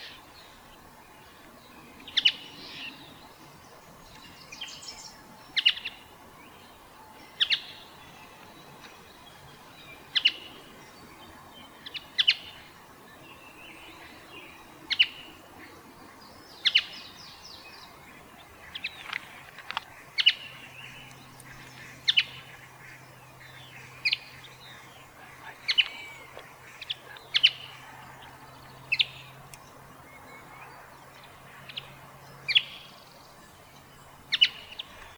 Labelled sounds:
Grey Silky-flycatcher (Ptiliogonys cinereus)